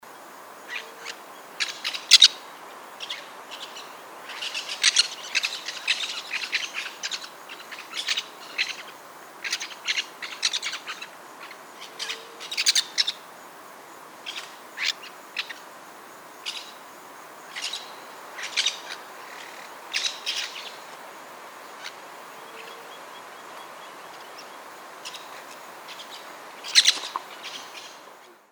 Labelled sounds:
Brown-throated Parakeet (Eupsittula pertinax)
- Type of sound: call
- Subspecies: paraensis
- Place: Pousada Thaimaçu. Rio São Benedito, Brazil
- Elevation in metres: 180
- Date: 2003-04-08 10:55
- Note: Near ferry - secondary campina scrub - natural calls of 6-10 birds